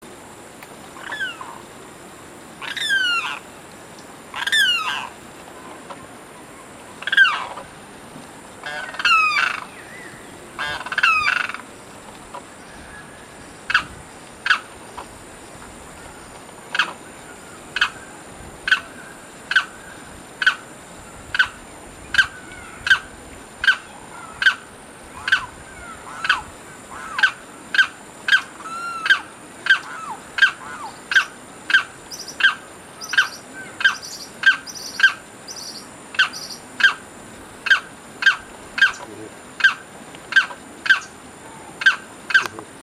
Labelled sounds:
Limpkin (Aramus guarauna)
- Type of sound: alarm call, song
- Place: Laguna el Jocotal, El Tránsito, San Miguel, El Salvador
- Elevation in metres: 30
- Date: 2014-09-15 11:30